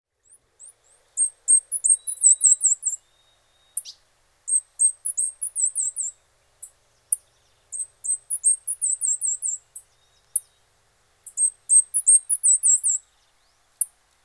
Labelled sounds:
Sao Francisco Sparrow (Arremon franciscanus)
- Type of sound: call, duet, song
- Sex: female, male
- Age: adult
- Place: 5km south of Palmeiras, BA, Brazil
- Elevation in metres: 800
- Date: 2020-08-21 07:00